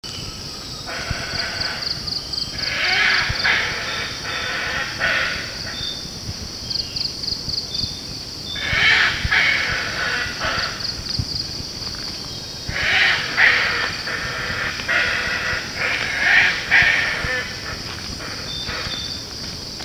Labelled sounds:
Black Hornbill (Anthracoceros malayanus)
- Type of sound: call
- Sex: female, male
- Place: Pasoh Forest Reserve, Negeri Sembilan, Malaysia
- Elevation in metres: 90
- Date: 1984-08-03 07:30
- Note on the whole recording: A pair in forest canopy along access road to research station